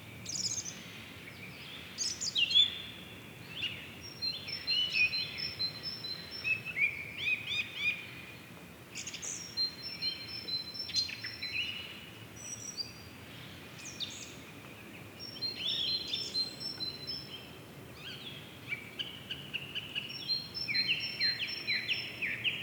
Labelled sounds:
Song Thrush (Turdus philomelos)
- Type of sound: song